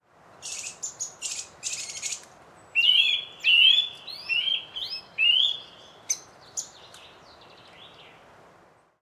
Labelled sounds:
Eurasian Nuthatch (Sitta europaea)
- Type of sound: call, song
- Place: Mo, Nordmaling Municipality, Västerbottens län, Sweden
- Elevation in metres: 10
- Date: 2021-04-12 07:00